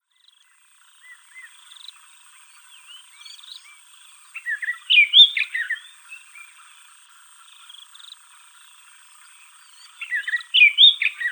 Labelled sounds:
White-throated Robin-Chat (Cossypha humeralis)
- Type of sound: song
- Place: City of Matlosana (near Klerksdorp), Southern DC, North West, South Africa
- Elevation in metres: 1400
- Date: 2020-11-25 04:30